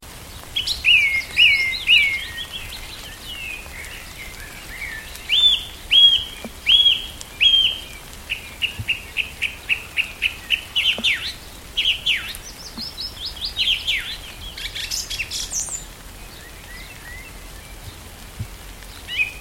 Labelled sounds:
Song Thrush (Turdus philomelos)
- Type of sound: song
- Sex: male
- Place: Muir of Ord, Highland, Scotland, United Kingdom
- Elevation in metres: 120
- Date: 2014-05-16 19:00
- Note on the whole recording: Recorded in rural farmland setting using Zoom H2n with a number of other birds calling and singing in background during light rain. Runs for 4 minutes 27secs Used normalisation on Audicity to bring sound levels up as suggested by Volker Arnold. Thanks Volker